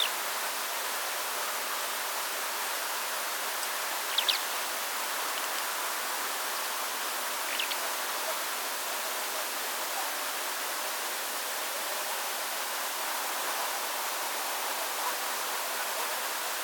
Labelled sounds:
Eurasian Skylark (Alauda arvensis)
- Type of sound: nocturnal flight call